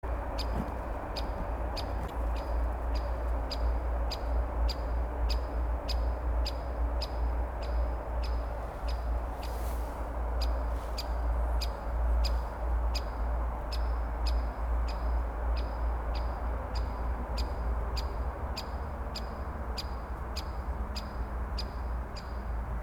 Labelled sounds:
Great Spotted Woodpecker (Dendrocopos major)
- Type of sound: call
- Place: Cheboksary, gorod Cheboksary, Республика Чувашская - Чувашия, Russian Federation
- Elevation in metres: 190
- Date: 2013-11-02 09:00